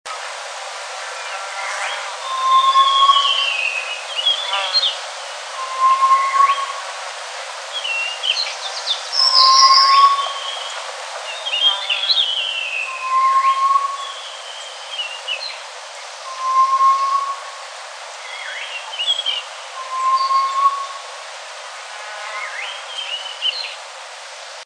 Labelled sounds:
Hill Partridge (Arborophila torqueola)
- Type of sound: song
- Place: Mindat, Chin State, Myanmar
- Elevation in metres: 2400
- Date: 2018-04-04 14:00